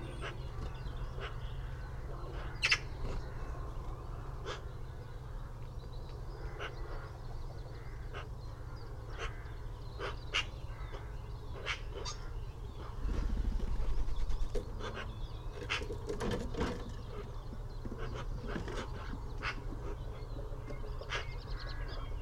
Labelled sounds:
Eurasian Magpie (Pica pica)
- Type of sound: call